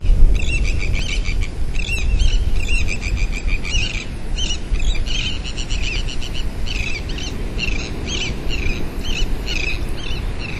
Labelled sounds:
Cabot's Tern (Thalasseus acuflavidus)
- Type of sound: song
- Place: Valizas- Rocha, Uruguay
- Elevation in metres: 0
- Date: 2013-04-21 17:30